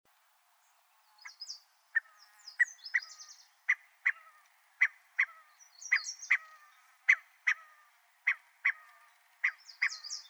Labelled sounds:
Scaled Quail (Callipepla squamata)
- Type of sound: call, song
- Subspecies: pallida
- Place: Willow Tank, San Simon Valley, Cochise County, Arizona, United States
- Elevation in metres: 1200
- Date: 2009-05-17 07:59
- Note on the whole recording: one "song" at start and then a number of calls